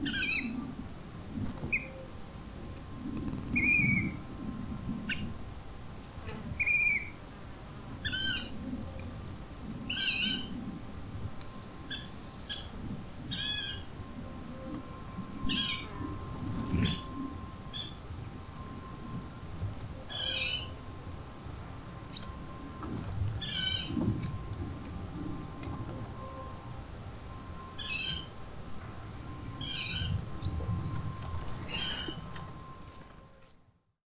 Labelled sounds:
Water Rail (Rallus aquaticus)
- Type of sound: song